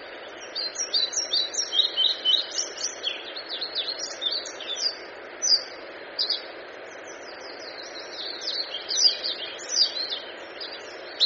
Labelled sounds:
European Pied Flycatcher (Ficedula hypoleuca)
- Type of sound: song